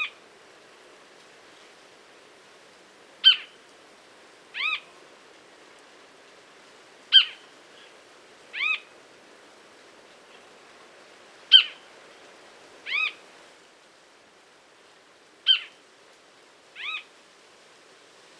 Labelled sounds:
Plain-crowned Spinetail (Synallaxis gujanensis)
- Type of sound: song